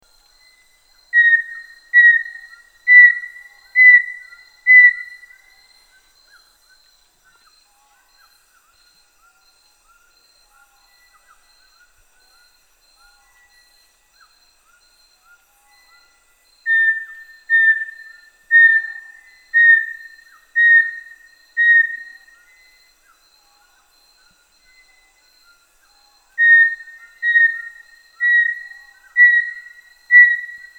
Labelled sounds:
Bartlett's Tinamou (Crypturellus bartletti)
- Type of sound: song
- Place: Explorer's Inn, Tambopata, Peru
- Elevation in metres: 150
- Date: 2011-04-09 17:30
- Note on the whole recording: response to playback of XC75992; short series of notes given at close range